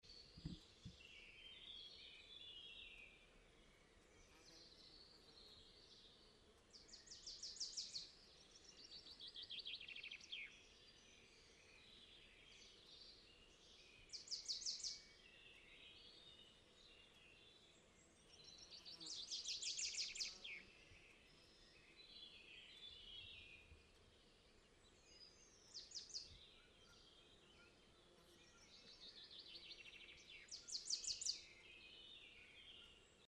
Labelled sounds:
Marsh Tit (Poecile palustris)
- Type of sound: song
- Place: Vezzi Portio, Provincia di Savona, Liguria, Italy
- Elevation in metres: 280
- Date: 2015-06-02 07:00